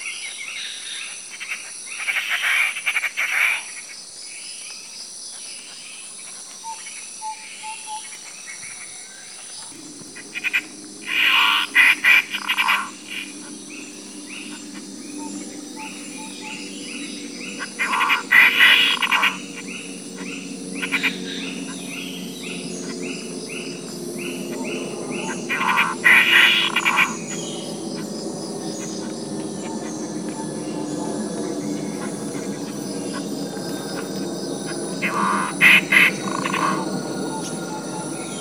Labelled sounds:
Fluffy-backed Tit-Babbler (Macronus ptilosus)
- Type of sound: call